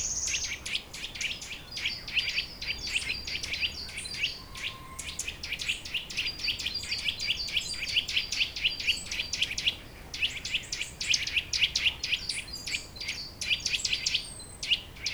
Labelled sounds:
Eurasian Nuthatch (Sitta europaea)
- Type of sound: alarm call